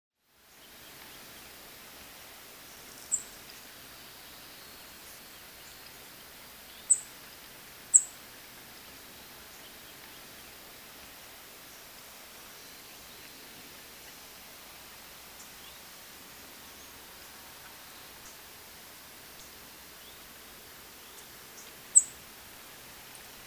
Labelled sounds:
Cape May Warbler (Setophaga tigrina)
- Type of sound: call
- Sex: female
- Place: Lori Wilson Park, Cocoa Beach, Brevard County, Florida, United States
- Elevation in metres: 0
- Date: 2018-04-28 07:10